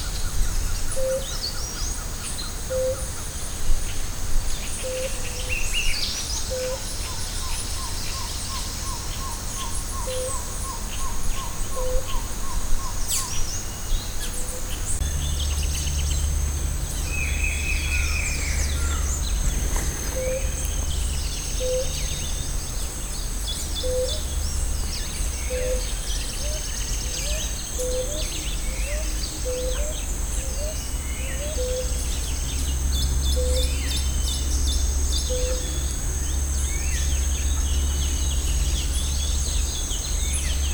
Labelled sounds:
Blue Ground Dove (Claravis pretiosa)
- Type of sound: song